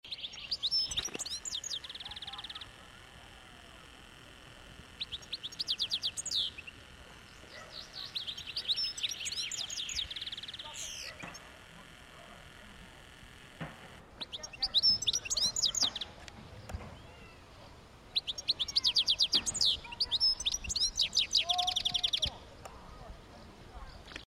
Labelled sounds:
European Goldfinch (Carduelis carduelis)
- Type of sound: song
- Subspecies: carduelis
- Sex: male
- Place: Toky, Pidvolochys'kyi district, Ternopil's'ka oblast, Ukraine
- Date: 2013-07-18